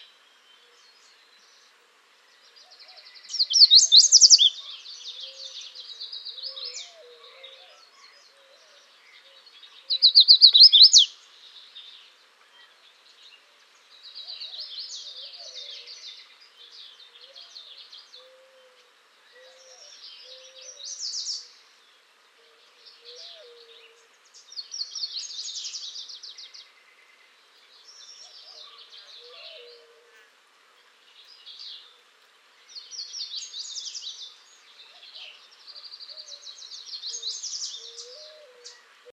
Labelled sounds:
American Yellow Warbler (Setophaga aestiva)
- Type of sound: song